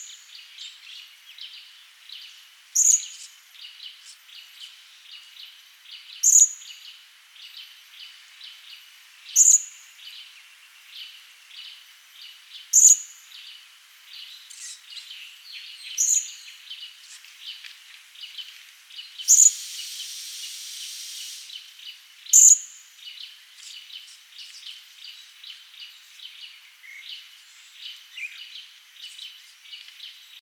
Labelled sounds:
Blue-crowned Hanging Parrot (Loriculus galgulus)
- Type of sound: call